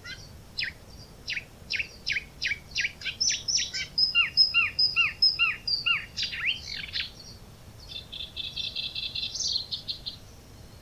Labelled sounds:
Marsh Warbler (Acrocephalus palustris)
- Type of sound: song